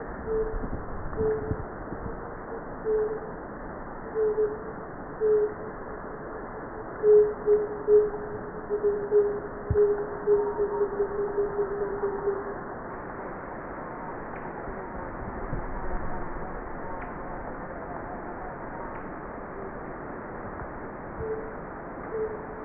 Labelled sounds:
Tambourine Dove (Turtur tympanistria)
- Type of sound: song
- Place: Nyamigado camp (and day trips from here), Mafwemiro forest, Mpwapwa, Dodoma Region, Tanzania
- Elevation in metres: 2001
- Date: 2019-06-14 14:05